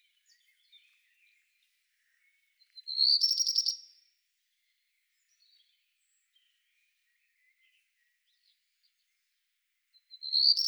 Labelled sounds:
Black Redstart (Phoenicurus ochruros)
- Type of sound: song, Voiture, artefacts
- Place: HOUTHEM Eglise (near Komen-Waasten), Henegouwen, Waals Gewest, Belgium
- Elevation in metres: 20
- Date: 2024-05-01 05:15